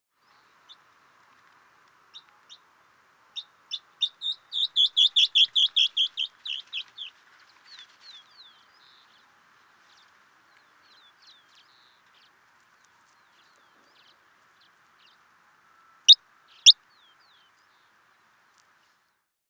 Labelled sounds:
Creamy-rumped Miner (Geositta isabellina)
- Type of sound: call, song
- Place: Embalse El Yeso, Región Metropolitana, Chile
- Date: 2018-11-30 10:30